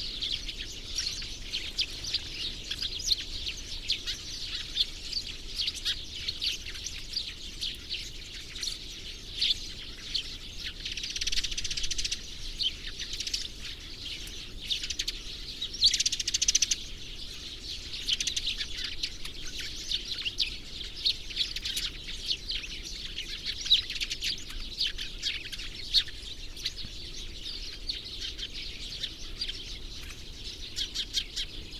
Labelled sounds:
Eurasian Tree Sparrow (Passer montanus)
- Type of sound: call